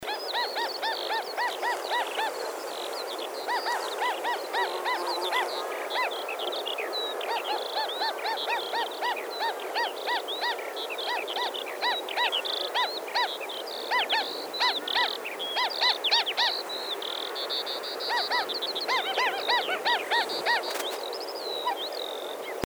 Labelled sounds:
Pied Stilt (Himantopus leucocephalus)
- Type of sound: call
- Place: Ben Ohau, Mackenzie District, Canterbury, New Zealand
- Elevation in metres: 500
- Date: 2015-11-16 17:30